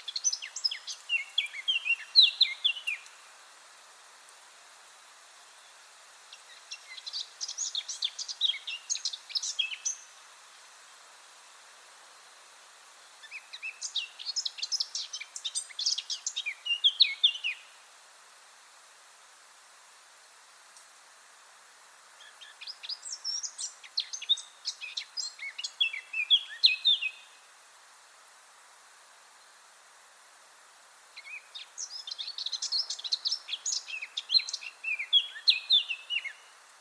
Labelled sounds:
Eurasian Blackcap (Sylvia atricapilla)
- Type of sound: song